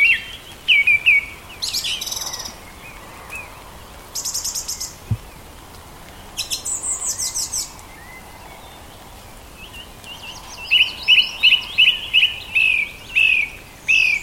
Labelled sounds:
Song Thrush (Turdus philomelos)
- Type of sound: song